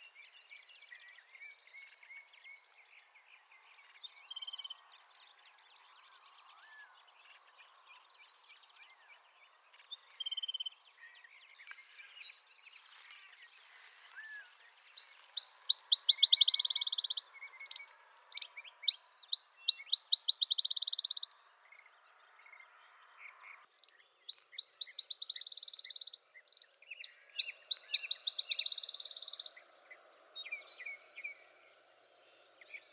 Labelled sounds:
Botteri's Sparrow (Peucaea botterii)
- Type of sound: song